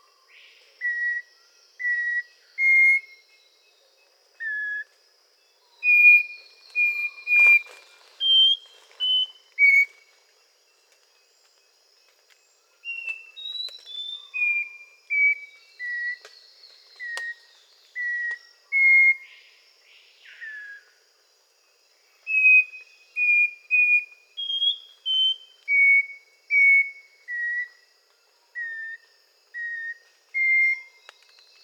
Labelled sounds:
Southern Nightingale-Wren (Microcerculus marginatus)
- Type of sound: song